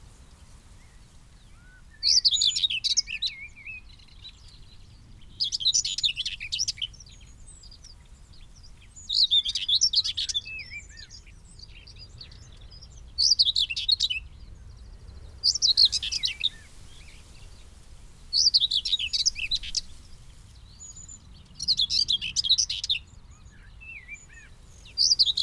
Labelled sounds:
Common Whitethroat (Curruca communis)
- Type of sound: song